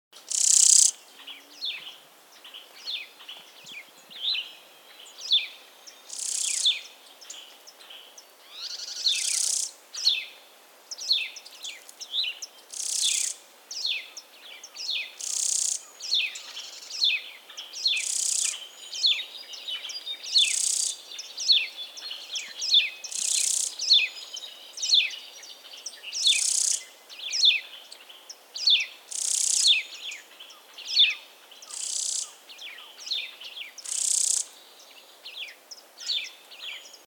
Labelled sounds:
Crescent-chested Warbler (Oreothlypis superciliosa)
- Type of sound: song
- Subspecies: mexicana
- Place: La Cumbre, Oaxaca, Mexico
- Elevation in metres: 2770
- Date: 2009-03-06 06:54
- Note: Response to playback. With a large mixed species flock. The loud vireo in the bg ID'd by Dan Lane as Hutton's Vireo